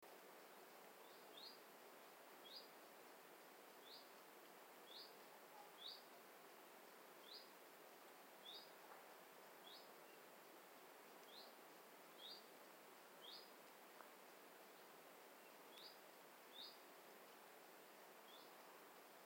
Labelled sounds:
Common Chiffchaff (Phylloscopus collybita)
- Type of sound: call
- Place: Bobingen / Schwettinger -in Bayern, Germany
- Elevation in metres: 516
- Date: 2019-09-04